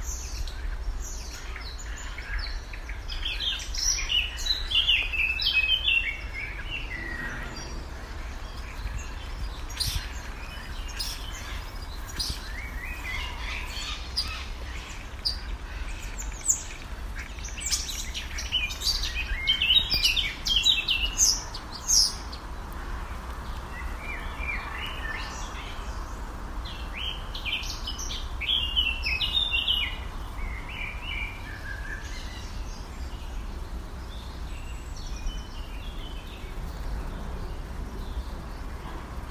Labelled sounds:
Eurasian Blackcap (Sylvia atricapilla)
- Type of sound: song